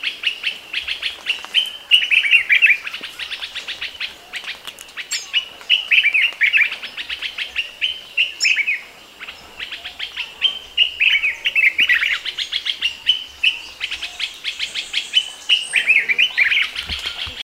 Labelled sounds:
Common Bulbul (Pycnonotus barbatus)